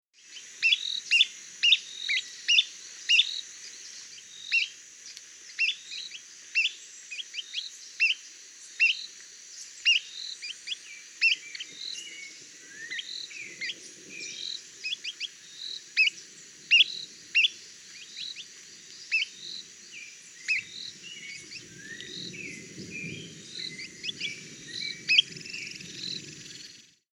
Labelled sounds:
Yellow Tyrannulet (Capsiempis flaveola)
- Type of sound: call
- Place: Esquinas lodge, Piedras Blancas NP, Puntarenas, Costa Rica
- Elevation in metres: 100
- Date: 2010-03-20 16:00